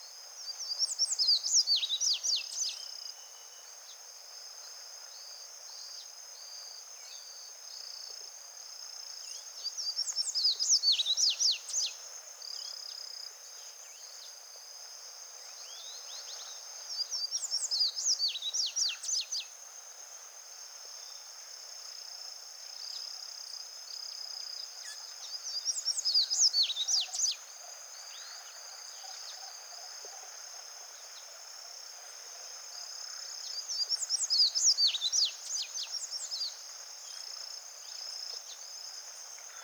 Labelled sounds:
Yellow-bellied Seedeater (Sporophila nigricollis)
- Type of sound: song
- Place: La Union Road, 6.5 km NW of Alto Tambo, Esmeraldas, Ecuador
- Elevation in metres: 650
- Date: 2023-01-16 10:30